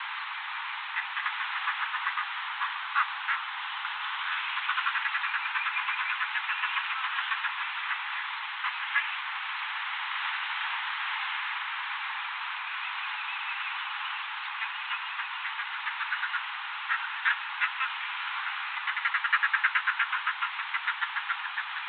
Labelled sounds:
Northern Fulmar (Fulmarus glacialis)
- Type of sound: call
- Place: Saint David's and the Cathedral Close (near Saint David's), Pembrokeshire, Wales, United Kingdom
- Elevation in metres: 10
- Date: 2014-08-31 16:00